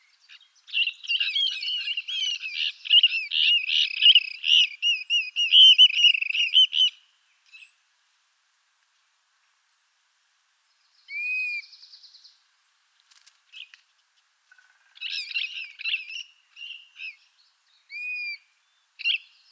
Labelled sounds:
Dusky-capped Flycatcher (Myiarchus tuberculifer)